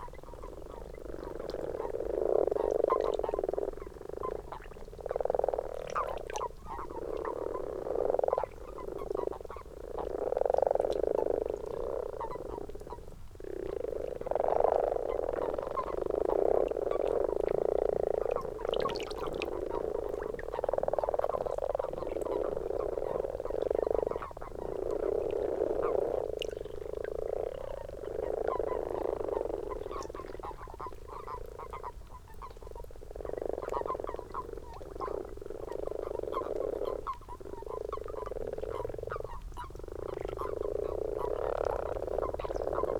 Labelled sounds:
Common Frog (Rana temporaria)
- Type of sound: advertisement call